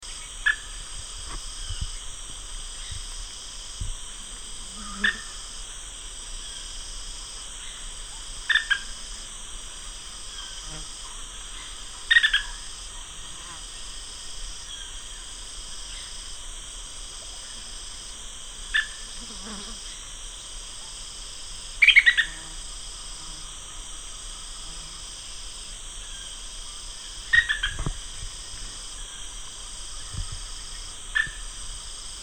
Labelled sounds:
Flammulated Bamboo Tyrant (Hemitriccus flammulatus)
- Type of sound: song
- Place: Villa Carmen Research Station, Peru
- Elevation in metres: 500
- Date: 2014-11-24 17:00
- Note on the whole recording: Recording not significantly modified. Habitat: tall bamboo forest. No rain